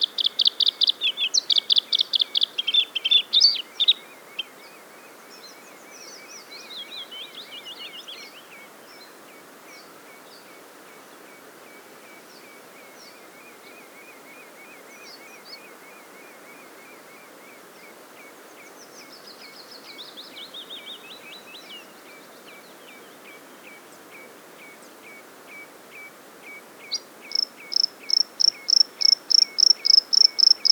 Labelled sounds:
Bluethroat (Luscinia svecica)
- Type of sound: song